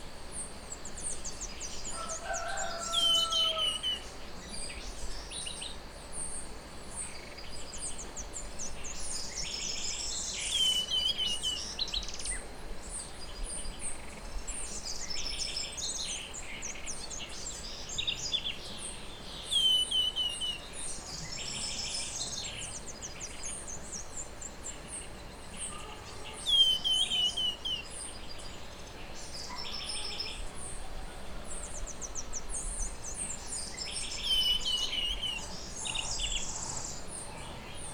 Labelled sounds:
Cinnamon Becard (Pachyramphus cinnamomeus)
- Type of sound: song